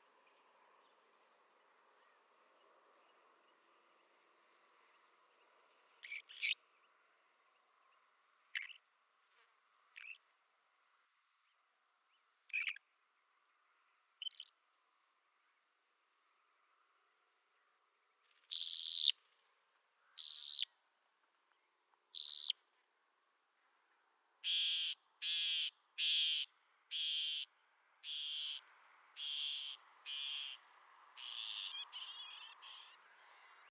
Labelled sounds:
Loggerhead Shrike (Lanius ludovicianus)